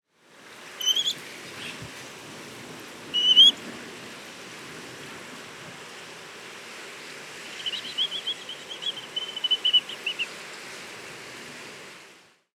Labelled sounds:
Grey-tailed Tattler (Tringa brevipes)
- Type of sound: call
- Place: Boonooroo, Fraser Coast Regional, Queensland, Australia
- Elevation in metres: 0
- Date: 2022-02-20 08:30